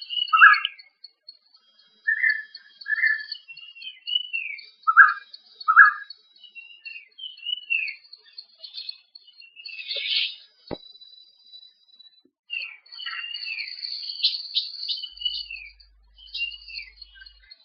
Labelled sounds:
Blue-winged Pitta (Pitta moluccensis)
- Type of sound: call